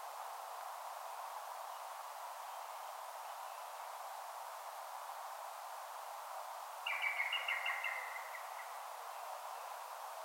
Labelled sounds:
European Green Woodpecker (Picus viridis)